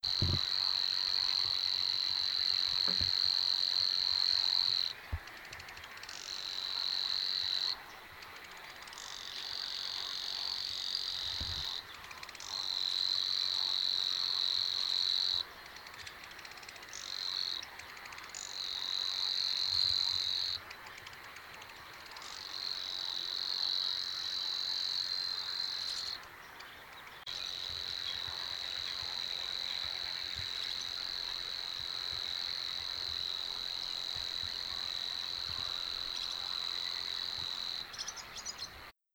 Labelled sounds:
Savi's Warbler (Locustella luscinioides)
- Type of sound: alarm call, call
- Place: Sultan Marshes, Kayseri, Turkey
- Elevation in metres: 1100
- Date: 2018-03-18 10:30